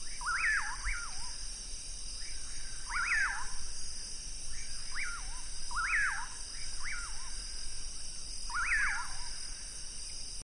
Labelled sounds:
Pauraque (Nyctidromus albicollis)
- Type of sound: song